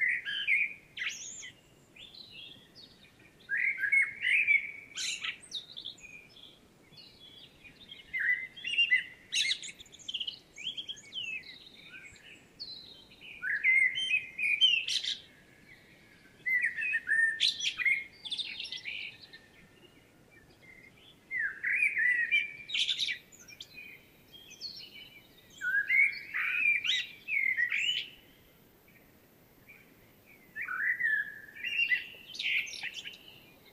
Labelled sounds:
Common Blackbird (Turdus merula)
- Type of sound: song